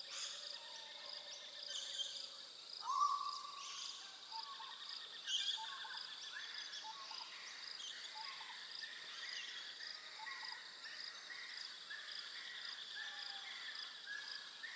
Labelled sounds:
Pacific Koel (Eudynamys orientalis)